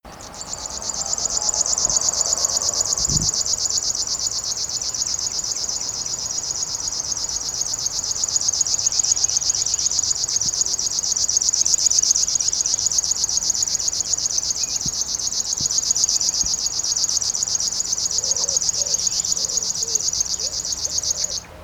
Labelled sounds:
River Warbler (Locustella fluviatilis)
- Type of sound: song
- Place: Gedser, Kroghage, Denmark
- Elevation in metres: 8
- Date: 2012-05-20 10:08
- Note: Not breeding in Denmark an occasional visitor only. And one of the very few in Gedser area